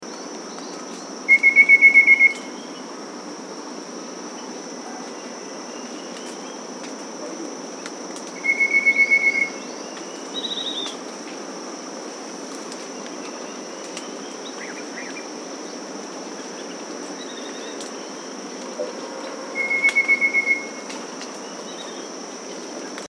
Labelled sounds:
Buff-chested Babbler (Stachyridopsis ambigua)
- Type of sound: song
- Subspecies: ambigua
- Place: Digboi Oilfields, Assam, India
- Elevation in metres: 180
- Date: 2013-04-05 07:10